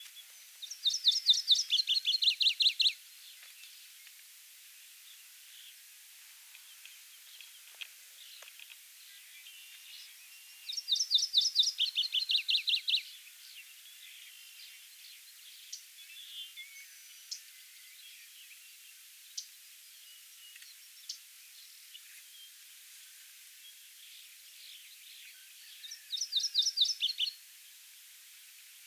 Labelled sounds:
Black-polled Yellowthroat (Geothlypis speciosa)
- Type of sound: song
- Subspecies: limnatis
- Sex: male
- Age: adult
- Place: Erongarícuaro, Michoacán, Mexico
- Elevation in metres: 2000
- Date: 2020-07-11 07:30